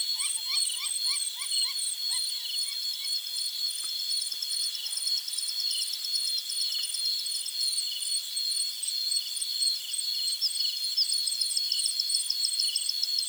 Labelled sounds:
Standard-winged Nightjar (Caprimulgus longipennis)
- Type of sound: call, song
- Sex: female, male
- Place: Bugungu Airstrip, Murchinson Falls National Park, Uganda
- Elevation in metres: 750
- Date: 2015-03-10 21:22
- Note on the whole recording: See XC288635. Habitat: wooded grassland, dry woodland